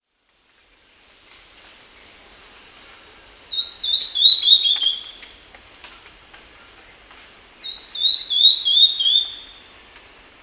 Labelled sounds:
Dusky Leaftosser (Sclerurus obscurior)
- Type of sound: song
- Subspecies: macconnelli
- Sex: male
- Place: Presidente Figueiredo, Cachoeira da Onca RPPN, Amazonas, Brazil
- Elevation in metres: 110
- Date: 2019-03-29 10:20
- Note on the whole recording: Terra firme. Light rain on background